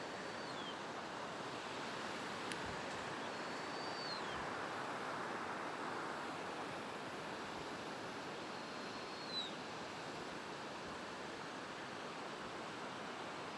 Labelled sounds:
Caspian Tern (Hydroprogne caspia)
- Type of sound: begging call
- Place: Tiwi, City of Darwin, Northern Territory, Australia
- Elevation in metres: 10
- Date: 2022-10-29 07:08